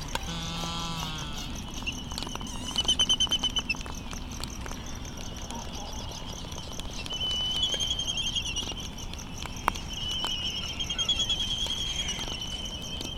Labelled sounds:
Laysan Albatross (Phoebastria immutabilis)